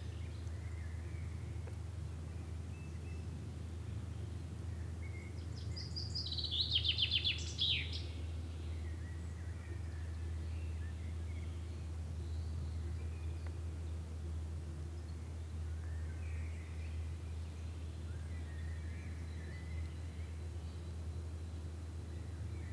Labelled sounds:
Common Chaffinch (Fringilla coelebs)
- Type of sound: song